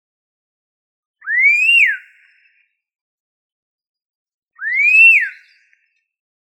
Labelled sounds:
Red-winged Laughingthrush (Trochalopteron formosum)
- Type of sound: song
- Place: Wawushan, Meishan, Sichuan, China
- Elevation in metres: 1200
- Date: 2019-06-07 15:00